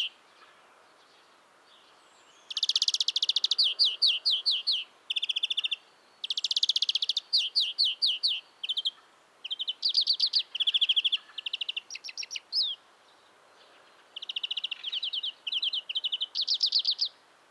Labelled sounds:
European Greenfinch (Chloris chloris)
- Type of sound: song